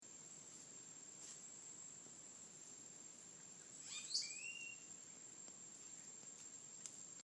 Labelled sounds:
Polynesian Starling (Aplonis tabuensis)
- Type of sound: call
- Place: Mt. Tumutumu Summit, Ofu, Manu'a, United States
- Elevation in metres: 480
- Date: 2016-03-17 12:00